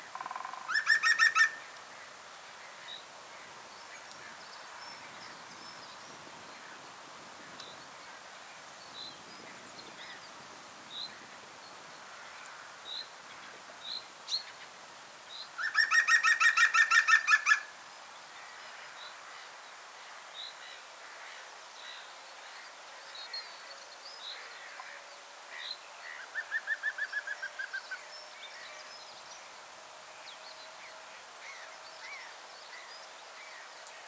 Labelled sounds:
European Green Woodpecker (Picus viridis)
- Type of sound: song
- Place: Villepreux, Yvelines, Île-de-France, France
- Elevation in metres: 80
- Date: 2020-03-20 06:30